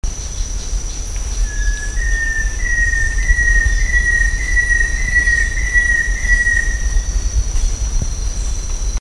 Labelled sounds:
Black-throated Antshrike (Frederickena viridis)
- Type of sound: song
- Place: Bakhuys mountains, Suriname
- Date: 2005-11-28